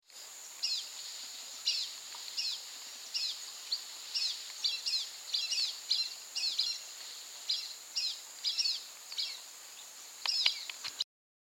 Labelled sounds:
Black-bellied Whistling Duck (Dendrocygna autumnalis)
- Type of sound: alarm call
- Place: Belo Oriente, Minas Gerais, Brazil
- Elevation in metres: 260
- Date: 2014-03-28 15:00